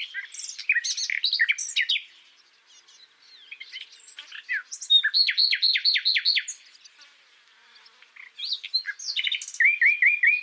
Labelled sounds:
Common Nightingale (Luscinia megarhynchos)
- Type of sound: song